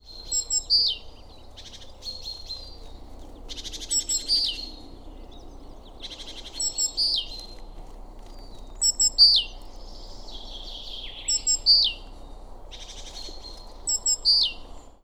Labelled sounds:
Great Tit (Parus major)
- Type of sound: song
- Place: Baggböle, Umeå, Västerbottens län, Sweden
- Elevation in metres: 10
- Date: 2017-04-08 09:00